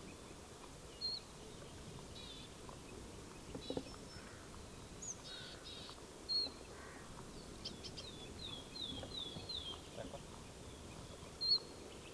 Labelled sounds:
Common Chiffchaff (Phylloscopus collybita)
- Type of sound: call